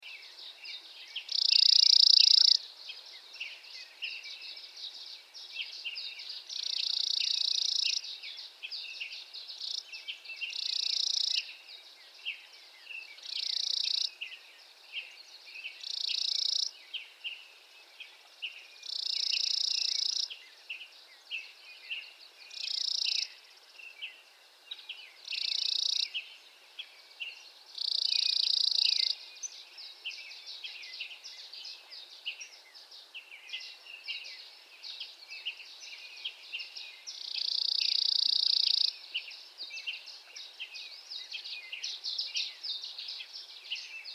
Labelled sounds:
Chipping Sparrow (Spizella passerina)
- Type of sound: dawn song
- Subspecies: arizonae
- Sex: male
- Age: adult
- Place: Hannagan Meadow region, Greenlee County, Arizona, United States
- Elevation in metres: 2600
- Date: 2019-05-31 04:38
- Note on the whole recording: interval shortened at 0:51; from 3 m sapling in burned area; date stamp wrong on year; Aker Lake